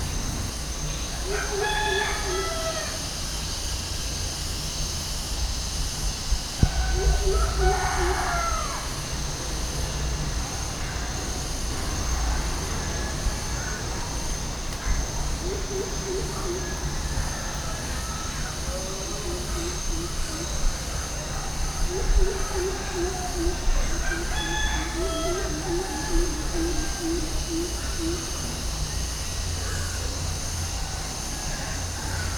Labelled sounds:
Greater Coucal (Centropus sinensis)
- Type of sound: call